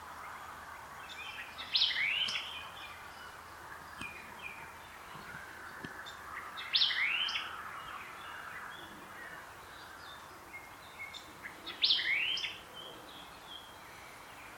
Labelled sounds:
White-eyed Vireo (Vireo griseus)
- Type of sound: song
- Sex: male
- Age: adult
- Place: Brookville Township (near Brookville), Franklin County, Indiana, United States
- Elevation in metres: 240
- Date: 2022-05-04 09:19
- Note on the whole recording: Bird singing from dense shrubbery